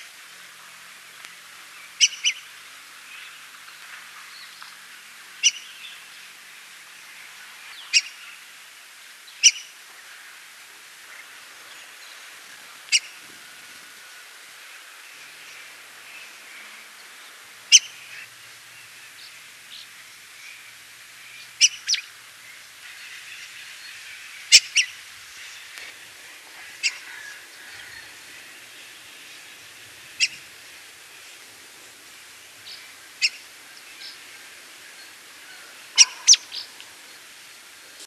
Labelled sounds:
Diuca Finch (Diuca diuca)
- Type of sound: call